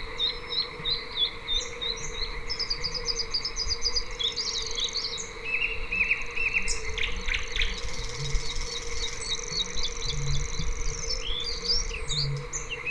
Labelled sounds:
Bluethroat (Luscinia svecica)
- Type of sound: song